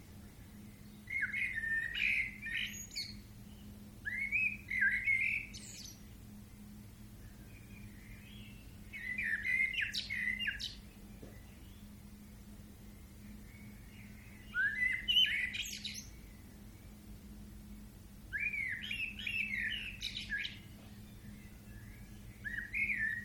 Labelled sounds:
Common Blackbird (Turdus merula)
- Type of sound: song